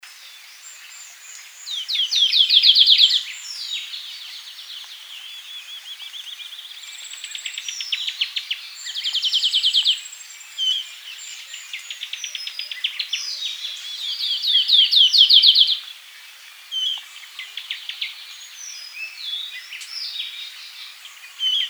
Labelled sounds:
Rand's Warbler (Randia pseudozosterops)
- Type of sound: song
- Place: Ranomafana National Park, Vohiparara, Madagascar
- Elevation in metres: 950
- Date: 2012-11-14